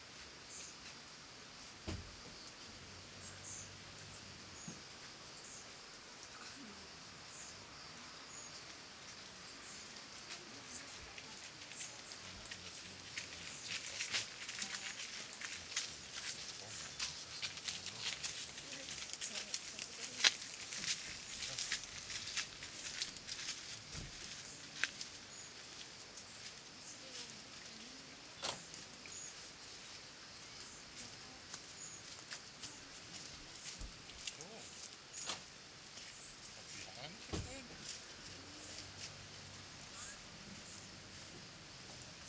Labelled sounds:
Mediterranean Flycatcher (Muscicapa tyrrhenica)
- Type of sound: call